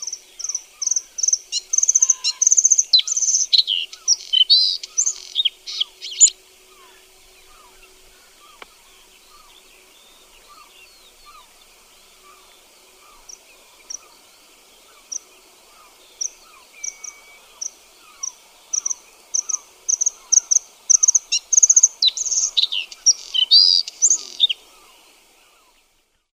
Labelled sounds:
Bluethroat (Luscinia svecica)
- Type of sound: song